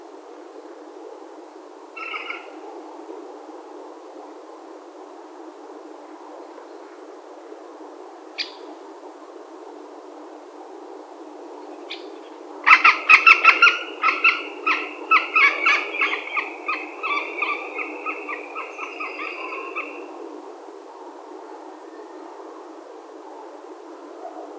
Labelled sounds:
Great Spotted Woodpecker (Dendrocopos major)
- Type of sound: alarm call
- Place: Bobingen / Schwettinger -in Bayern, Germany
- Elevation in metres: 516
- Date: 2018-09-16